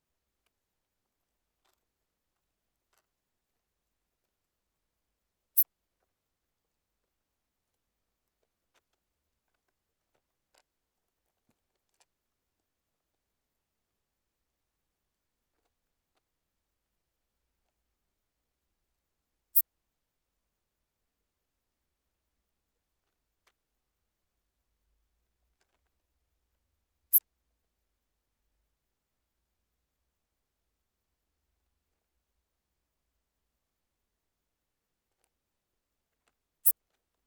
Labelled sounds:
Brunner's Saddle Bush-cricket (Steropleurus brunnerii)
- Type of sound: calling song